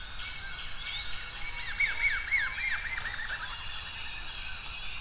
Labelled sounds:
Amazonian Barred Woodcreeper (Dendrocolaptes certhia)